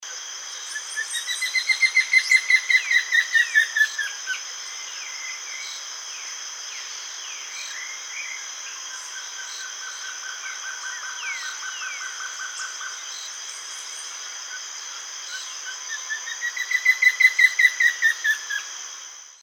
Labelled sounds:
Cocoa Woodcreeper (Xiphorhynchus susurrans)
- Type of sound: song
- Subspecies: nana
- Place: Minca, Magdalena, Colombia
- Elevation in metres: 650
- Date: 2012-04-17 16:39